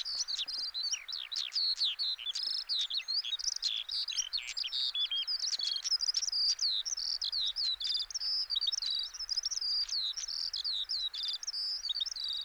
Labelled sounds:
Eurasian Skylark (Alauda arvensis)
- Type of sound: song
- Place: St Davids, Pembrokeshire, Wales, United Kingdom
- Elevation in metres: 0
- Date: 2022-06-15 06:00